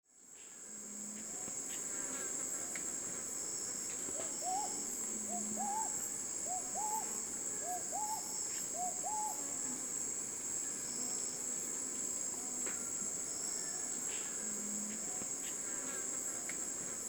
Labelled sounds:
Sultan's Cuckoo-Dove (Macropygia doreya)
- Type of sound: song
- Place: Lolobata National Park, Binagara Halmahera, Indonesia
- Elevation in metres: 190
- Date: 2015-01-04 17:00
- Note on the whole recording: Wingbeats of Blyth`s Hornbill in background